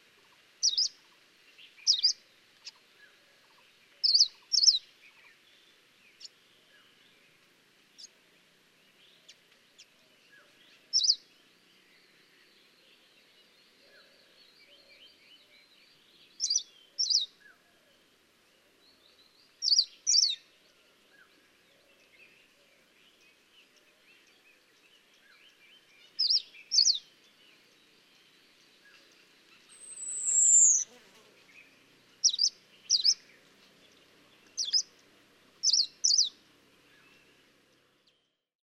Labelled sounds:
Hume's Leaf Warbler (Phylloscopus humei)